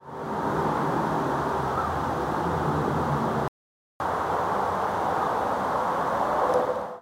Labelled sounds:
Eurasian Bittern (Botaurus stellaris)
- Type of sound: call, flight call, nocturnal flight call
- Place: Arrondissement Halle-Vilvoorde (near Linkebeek), Vlaams-Brabant, Vlaams Gewest, Belgium
- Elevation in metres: 40
- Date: 2024-04-10 03:25
- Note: 2 calls, file edited : interval between the two calls shortened. Real time interval between 2 calls = 31s. High pass filter (1500Hz, 6dB) Gain: +15.0dB